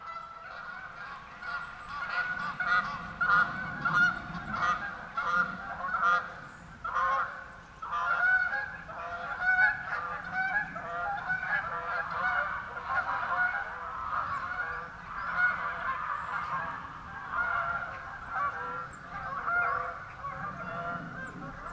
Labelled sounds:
Canada Goose (Branta canadensis)
- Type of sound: call, flight call
- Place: Winkworth Arboretum, Surrey, United Kingdom
- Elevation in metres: 70
- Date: 2019-12-24 08:10